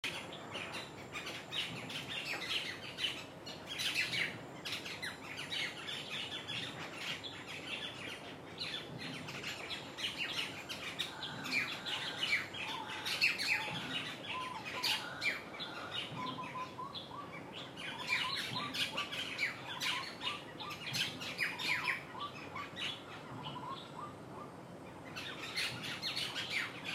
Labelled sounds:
Masked Laughingthrush (Pterorhinus perspicillatus)
- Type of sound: call
- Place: Hong Kong Wetland Park (near Hong Kong), Yuen Long District, New Territories, China
- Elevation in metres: 0
- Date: 2018-09-14 16:00
- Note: two groups of Masked Laughingthrush in conflict